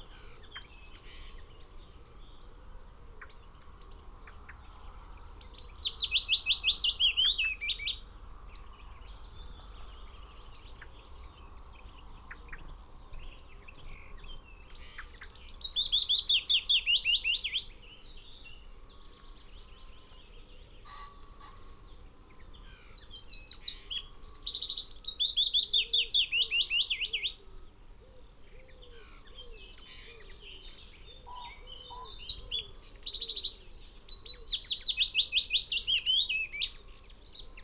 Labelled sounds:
Willow Warbler (Phylloscopus trochilus)
- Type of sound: song